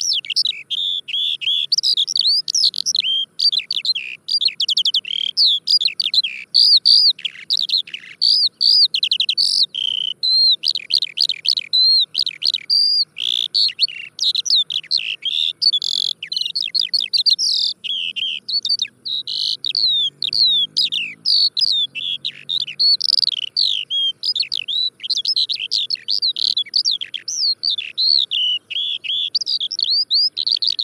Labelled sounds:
Eurasian Skylark (Alauda arvensis)
- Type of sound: song